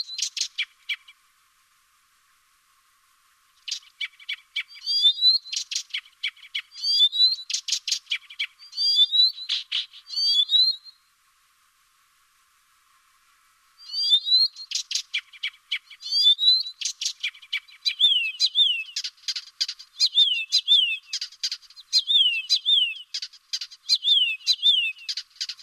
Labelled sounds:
Blyth's Reed Warbler (Acrocephalus dumetorum)
- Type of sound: song